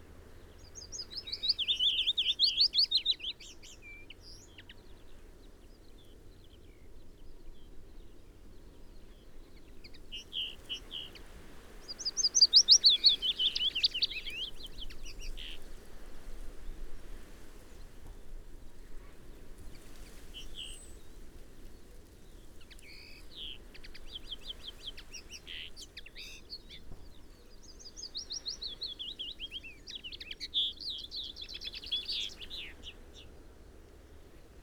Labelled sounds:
Willow Warbler (Phylloscopus trochilus)
- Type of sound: song